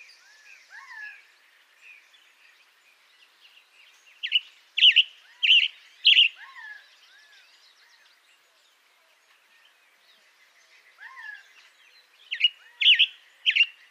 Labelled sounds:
Western Tanager (Piranga ludoviciana)
- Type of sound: song